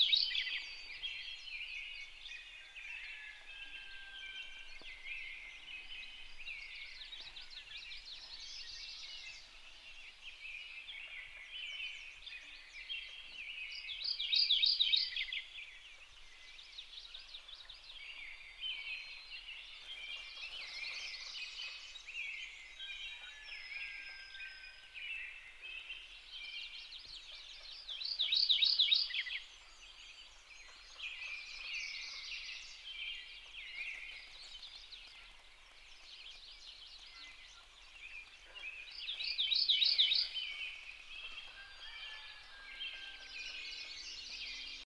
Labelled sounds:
Mourning Warbler (Geothlypis philadelphia)
- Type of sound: song